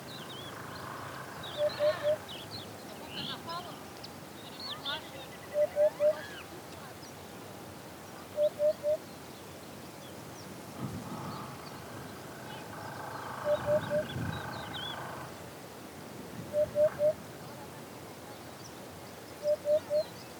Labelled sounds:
Eurasian Hoopoe (Upupa epops)
- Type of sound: flight call
- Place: Salinas da Ribeira do Almargem, Tavira, Faro, Portugal
- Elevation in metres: 0
- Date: 2021-04-10 11:08